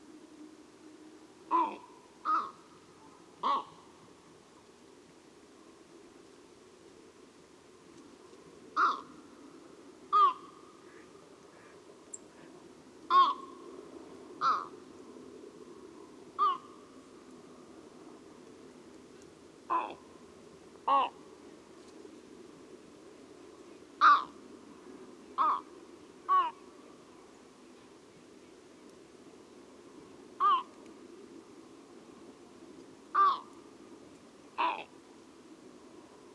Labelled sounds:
Eurasian Bittern (Botaurus stellaris)
- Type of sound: nocturnal flight call
- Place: Papes ezers, Latvia
- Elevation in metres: 0
- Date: 2005-10-13 19:24